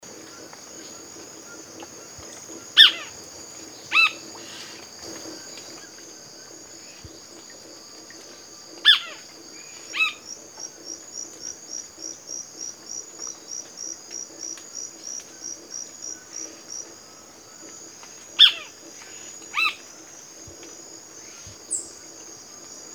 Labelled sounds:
Plain-crowned Spinetail (Synallaxis gujanensis)
- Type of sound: song
- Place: Rio Branco, Parque Nacional do Viruá, Caracaraí, Roraima, Brazil
- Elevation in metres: 60
- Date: 2010-12-07 17:30